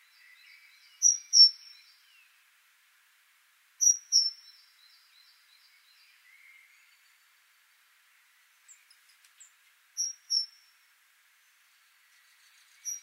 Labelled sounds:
Great Tit (Parus major)
- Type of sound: song